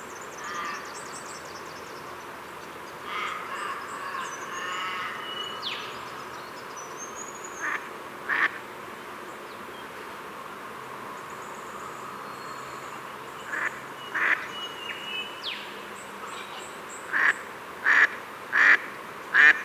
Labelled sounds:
Pacific Black Duck (Anas superciliosa)
- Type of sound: call